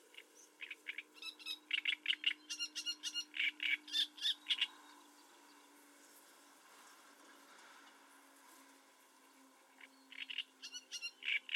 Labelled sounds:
Great Reed Warbler (Acrocephalus arundinaceus)
- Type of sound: song
- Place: Arles, Bouches-du-Rhône, Provence-Alpes-Côte d'Azur, France
- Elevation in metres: 0
- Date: 2021-05-18 10:00